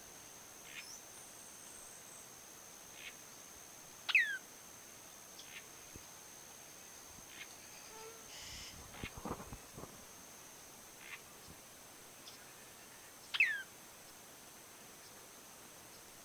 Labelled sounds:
Large Elaenia (Elaenia spectabilis)
- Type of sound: call